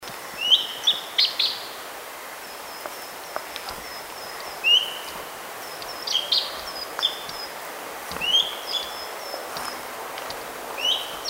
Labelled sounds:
Ashy Drongo (Dicrurus leucophaeus)
- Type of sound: song
- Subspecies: hopwoodi
- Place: Sengor, Bhutan
- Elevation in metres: 2100
- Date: 2012-11-15 11:00